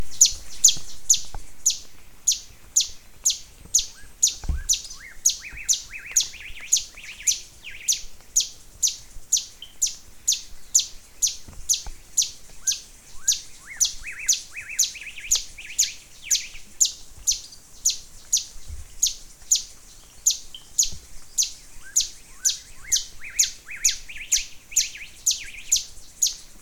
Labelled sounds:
Common Bush Tanager (Chlorospingus flavopectus)
- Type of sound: song
- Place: Apa-Apa, La Paz, BO, Bolivia
- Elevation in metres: 2400
- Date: 2005-05-12 05:43
- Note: Habitat: Cloudforest. Weather: Drizzling. Perch height: 3m. Distance to observer: 10m. Id-ed by: Voice+Sight. Sex of main vocalizer: ?. Number vocalizing: 1